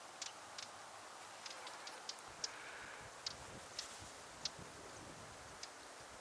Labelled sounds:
Eastern Subalpine Warbler (Curruca cantillans)
- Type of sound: call, doubled calls
- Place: Arrondissement d'Istres (near Port-Saint-Louis-du-Rhône), Bouches-du-Rhone, Provence-Alpes-Côte d'Azur, France
- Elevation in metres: 0
- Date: 2022-04-17 09:00